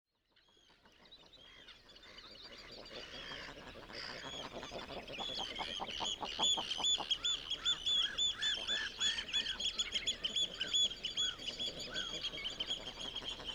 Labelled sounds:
Common Eider (Somateria mollissima)
- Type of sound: call
- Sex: female
- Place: Stora Karlsö, Gotland, Sweden
- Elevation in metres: 30
- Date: 2019-06-04